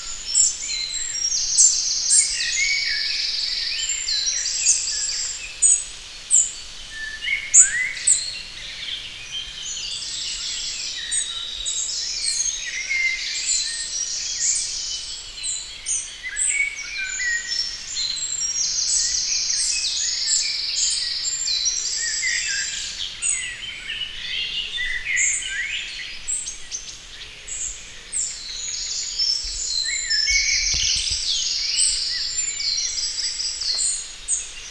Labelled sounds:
Spotted Flycatcher (Muscicapa striata)
- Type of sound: song